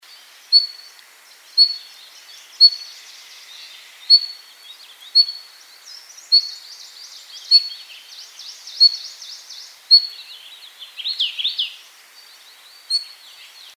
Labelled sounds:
Rufous-gorgeted Flycatcher (Ficedula strophiata)
- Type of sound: call
- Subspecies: strophiata
- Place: Wu Yi-Peng, Sichuan, China
- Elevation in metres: 2550
- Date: 2006-04-26 09:45